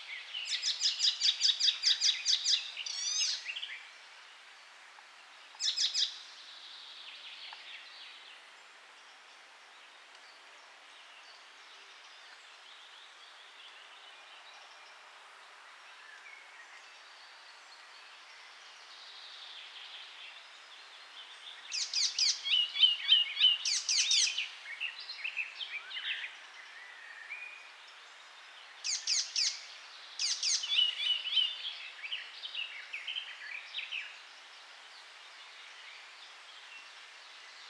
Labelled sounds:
Icterine Warbler (Hippolais icterina)
- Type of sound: song